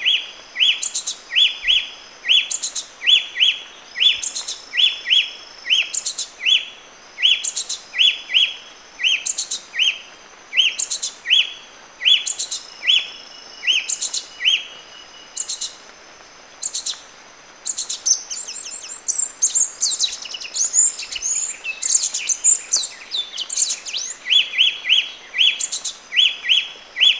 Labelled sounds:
Ochre-breasted Tanager (Chlorothraupis stolzmanni)